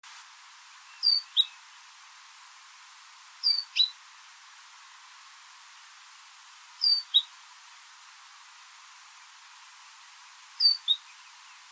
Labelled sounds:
Great Tit (Parus major)
- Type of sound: call
- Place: Augsburg, Siebenbrunn, wagu.wis, Germany
- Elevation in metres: 500
- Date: 2017-04-23 07:00